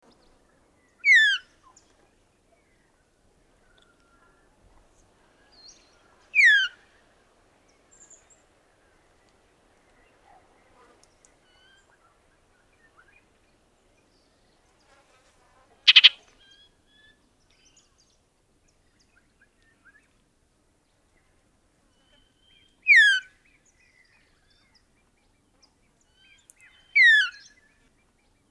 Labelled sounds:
Hooded Robin (Melanodryas cucullata)
- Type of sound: call
- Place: Eulo Bore, Queensland, Australia
- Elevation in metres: 190
- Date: 2016-01-07 07:00
- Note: calls from in response to playback from the male of the pair in XC329665